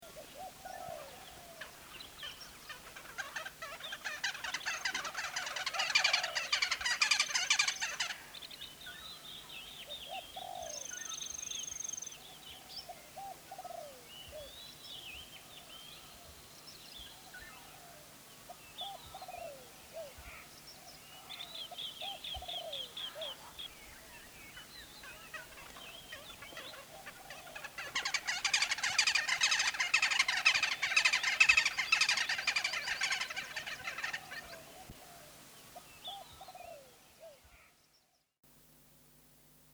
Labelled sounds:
Black-headed Woodpecker (Picus erythropygius)
- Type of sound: song
- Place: Tmat Boey, Preah Vihear Province, Cambodia
- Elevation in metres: 100